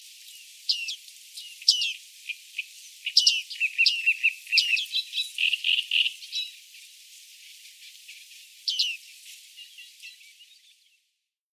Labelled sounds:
Bearded Reedling (Panurus biarmicus)
- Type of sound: call
- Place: Chablais de Cudrefin, VD, Switzerland
- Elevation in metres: 420
- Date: 2014-06-03 12:00